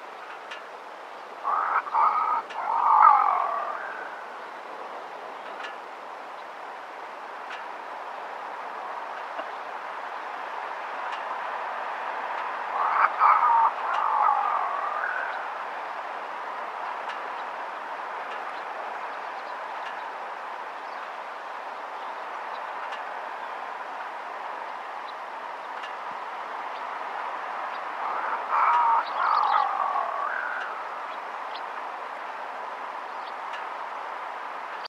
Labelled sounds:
Cape Crow (Corvus capensis)
- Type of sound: call